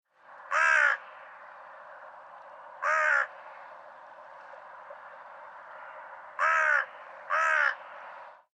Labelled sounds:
Carrion Crow (Corvus corone)
- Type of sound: call
- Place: Brouwersdam, Zeeland, Netherlands
- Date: 2008-02-16 15:55